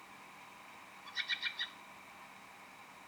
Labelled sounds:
Fieldfare (Turdus pilaris)
- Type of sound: nocturnal flight call
- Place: Skanörs södra stadspark, Vellinge Municipality, Skåne län, Sweden
- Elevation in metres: 0
- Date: 2020-10-31 04:30